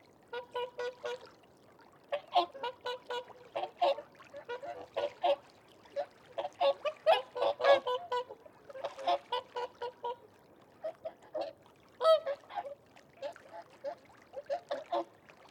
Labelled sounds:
Whooper Swan (Cygnus cygnus)
- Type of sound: call